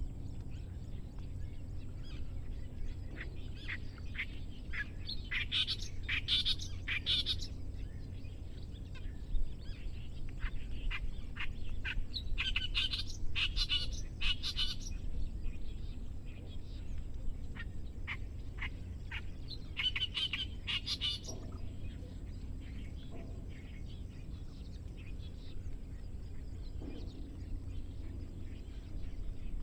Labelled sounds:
Clamorous Reed Warbler (Acrocephalus stentoreus)
- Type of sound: song